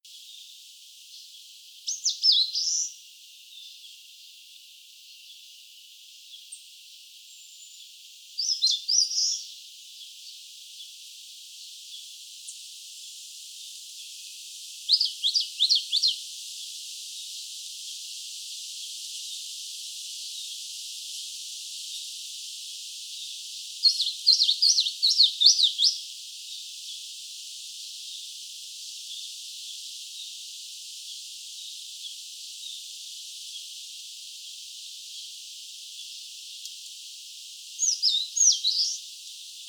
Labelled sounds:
Eastern Crowned Warbler (Phylloscopus coronatus)
- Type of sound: song
- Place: Osaka Castle Park, Osaka Prefecture, Japan
- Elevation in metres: 20
- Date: 2019-05-17 13:15
- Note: Cut the background noise with Hi-Pass-Filter